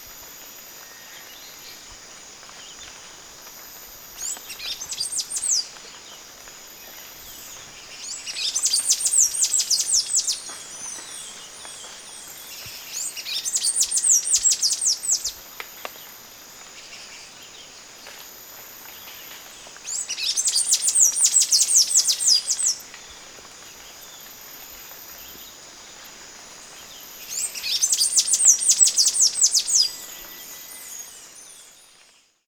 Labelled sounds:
Palm Tanager (Thraupis palmarum)
- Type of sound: song